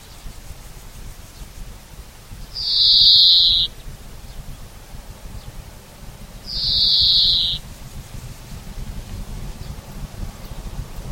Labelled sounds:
European Greenfinch (Chloris chloris)
- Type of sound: call